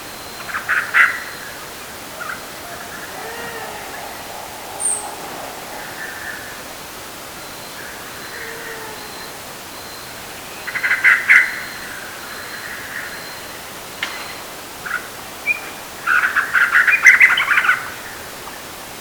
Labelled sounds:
Little Greenbul (Eurillas virens)
- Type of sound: song
- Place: Suni camp, Chita Forest, southern Udzungwa Scarp, Tanzania
- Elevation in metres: 1502
- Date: 2019-07-14 17:52